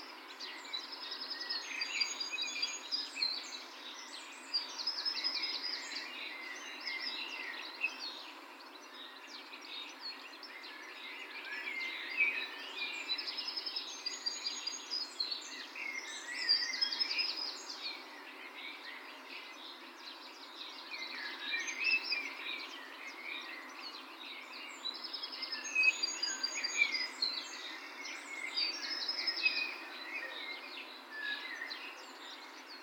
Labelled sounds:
European Goldfinch (Carduelis carduelis)